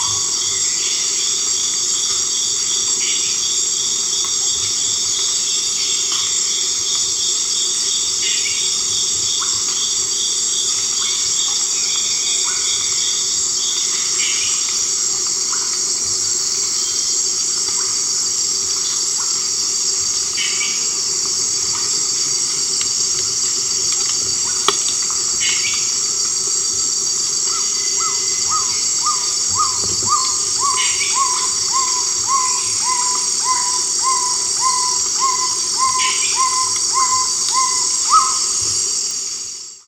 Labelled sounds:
Black-tailed Trogon (Trogon melanurus)
- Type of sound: song